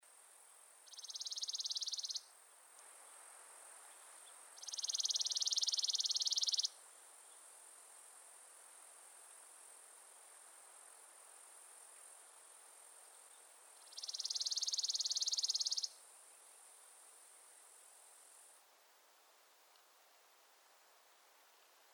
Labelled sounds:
Chipping Sparrow (Spizella passerina)
- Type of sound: song
- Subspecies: arizonae
- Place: Sugarloaf, San Bernardino Mountains, California, United States
- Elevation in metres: 2700
- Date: 2000-06-14